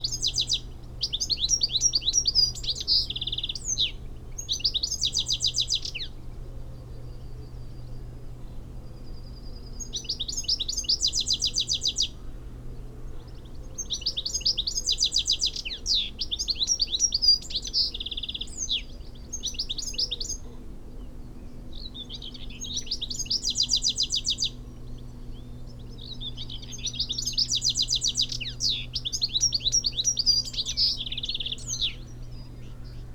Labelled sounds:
European Goldfinch (Carduelis carduelis)
- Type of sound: call, song
- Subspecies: carduelis
- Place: Ryedale District, (near Helperthorpe), North Yorkshire, England, United Kingdom
- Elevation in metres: 80
- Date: 2019-07-25 05:20
- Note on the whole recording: Goldfinch song ... call ... not filtered ... SASS on tripod ... background noise